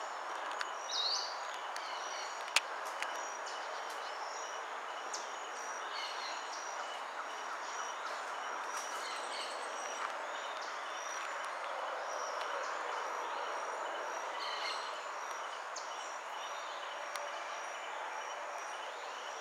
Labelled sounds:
Forest Elaenia (Myiopagis gaimardii)
- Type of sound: song
- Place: Universidad de Panama Bosque Experimental, Provincia de Darién, Panama
- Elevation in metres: 50
- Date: 2018-03-22 06:30
- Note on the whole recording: Secondary forest. Sings three times: 0:01, 1:18, 1:52. Recording lightly filtered, but unmodified otherwise